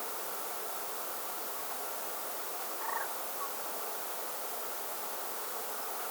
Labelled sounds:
Common Moorhen (Gallinula chloropus)
- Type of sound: flight call, nocturnal flight call
- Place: Ida Gerhard, Netherlands
- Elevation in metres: 10
- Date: 2022-03-29 02:53
- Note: Could be confused with Common Crane (Grus grus)